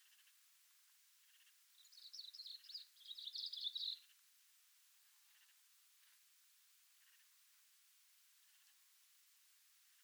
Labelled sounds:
Black-throated Grey Warbler (Setophaga nigrescens)